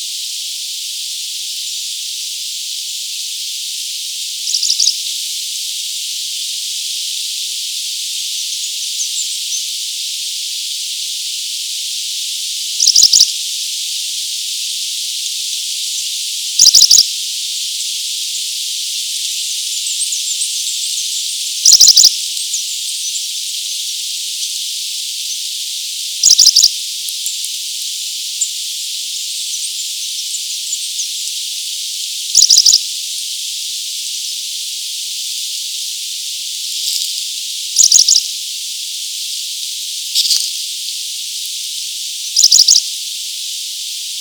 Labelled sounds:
African Pipit (Anthus cinnamomeus)
- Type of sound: song